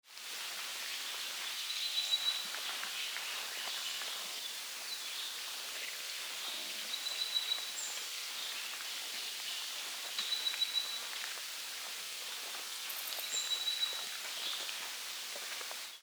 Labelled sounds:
Ituri Batis (Batis ituriensis)
- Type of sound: song
- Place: Budongo Forest, Uganda
- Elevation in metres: 1100
- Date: 2015-03-13 11:30